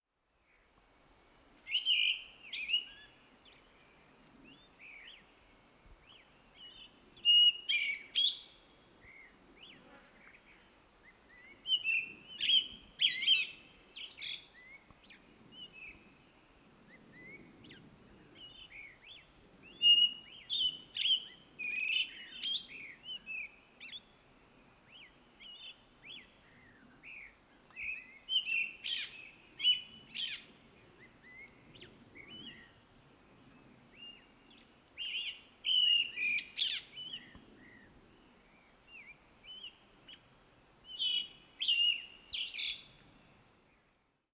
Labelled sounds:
Austral Thrush (Turdus falcklandii)
- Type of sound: song
- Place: Rangue, Maipo, Región Metropolitana, Chile
- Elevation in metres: 420
- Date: 2016-12-12 16:30